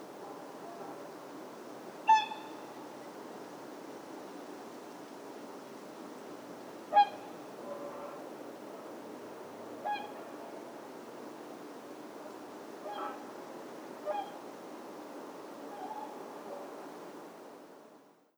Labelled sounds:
Whooper Swan (Cygnus cygnus)
- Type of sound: nocturnal flight call